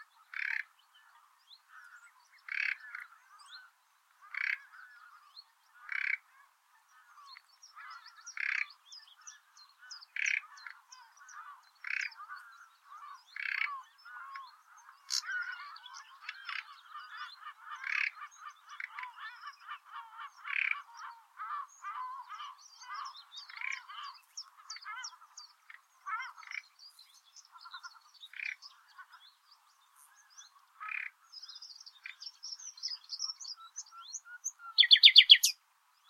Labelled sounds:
Common Nightingale (Luscinia megarhynchos)
- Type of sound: call
- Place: Bloemendaal, Bloemendaal, North Holland, Netherlands
- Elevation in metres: 10
- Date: 2013-04-21 10:00